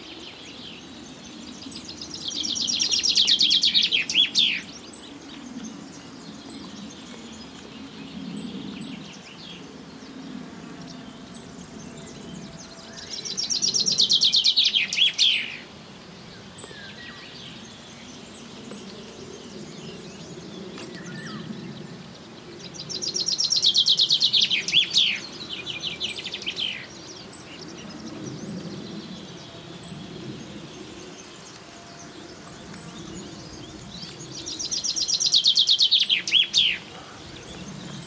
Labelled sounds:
Common Chaffinch (Fringilla coelebs)
- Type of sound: song
- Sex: male
- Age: adult
- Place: Arrondissement de Parthenay (near Les Châteliers), Deux-Sèvres, Nouvelle-Aquitaine, France
- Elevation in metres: 160
- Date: 2023-06-13 15:00